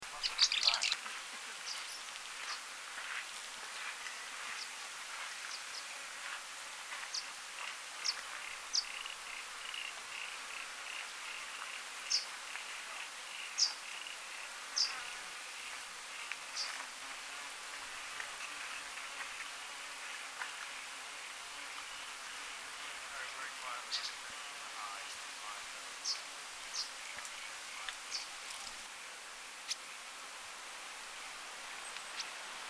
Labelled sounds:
Tree Martin (Petrochelidon nigricans)
- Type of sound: call, flight call
- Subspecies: nigricans
- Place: Melaleuca, Southwest NP Tas, Australia
- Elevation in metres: 0
- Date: 2015-10-31 11:26